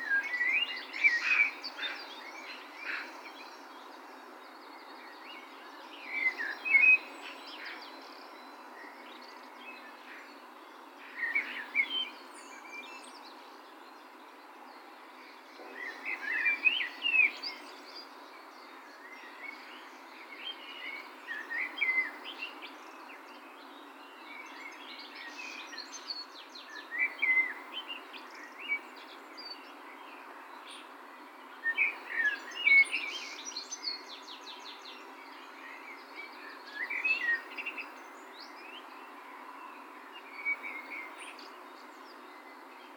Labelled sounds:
Common Blackbird (Turdus merula)